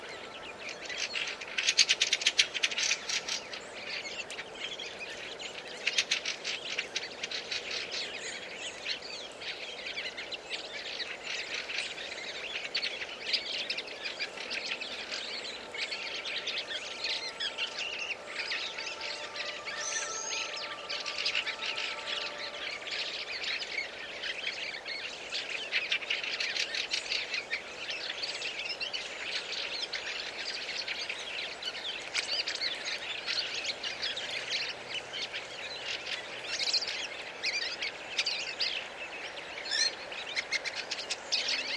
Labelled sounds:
Fieldfare (Turdus pilaris)
- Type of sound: call, song
- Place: Hauptfriedhof (near Frankfurt am Main), Darmstadt, Hessen, Germany
- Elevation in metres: 130
- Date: 2018-11-28 09:00